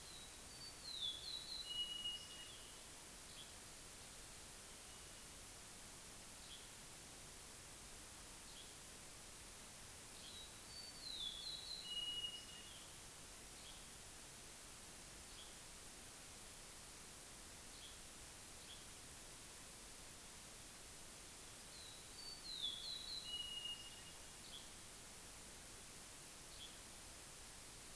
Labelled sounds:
Red Fox Sparrow (Passerella iliaca)
- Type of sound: song